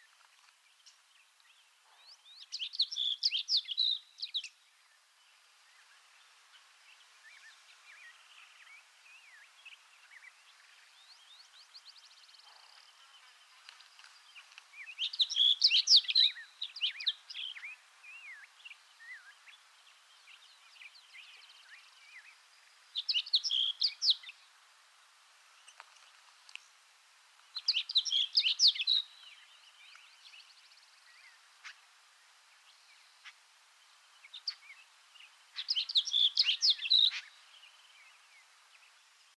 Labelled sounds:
Bell's Sparrow (Artemisiospiza belli)
- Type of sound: song